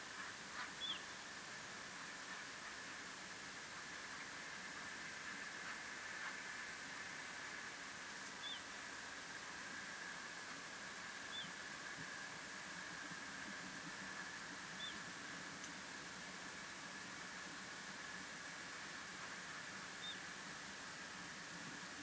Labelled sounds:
Little Ringed Plover (Charadrius dubius)
- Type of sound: call
- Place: Suedsee, Laupheim, Biberach, Tübingen, Baden-Württemberg, Germany
- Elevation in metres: 500
- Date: 2023-10-01 21:12